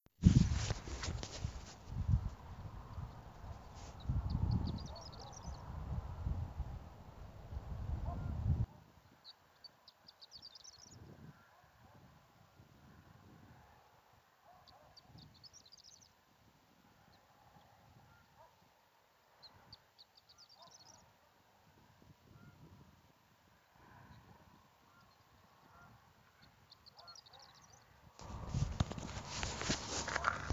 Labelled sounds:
Horned Lark (Eremophila alpestris)
- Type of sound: song
- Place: Lansing (near Groton), Tompkins County, New York, United States
- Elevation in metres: 380
- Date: 2016-02-20 18:04